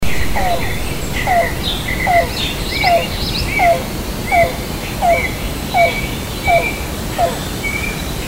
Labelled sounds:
Yellow-billed Cuckoo (Coccyzus americanus)
- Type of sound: song
- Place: United States Knoxville, Tennessee, United States
- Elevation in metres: 100
- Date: 2010-06-11